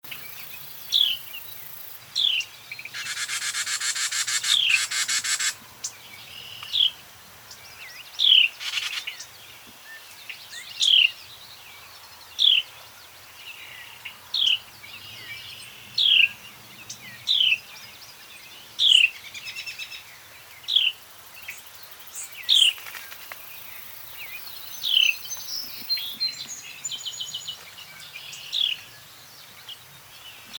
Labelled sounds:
Carolina Wren (Thryothorus ludovicianus)
- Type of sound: call
- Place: Tama (near Burlington), Des Moines, Iowa, United States
- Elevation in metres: 220
- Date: 2018-07-17 17:30
- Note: Calling from hedgerow between soybean field and tall grass prairie, about 10ft away